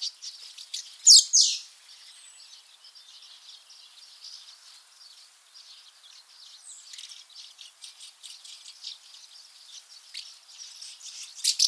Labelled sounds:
Common House Martin (Delichon urbicum)